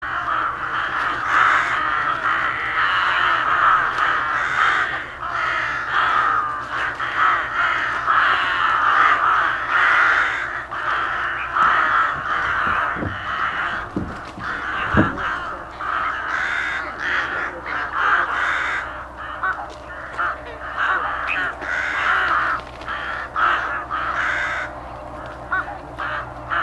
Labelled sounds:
Rook (Corvus frugilegus)
- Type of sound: call
- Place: Svetloyarskiy rayon, Volgogradskaya oblast', Russian Federation
- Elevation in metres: 10
- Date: 2017-04-12 22:30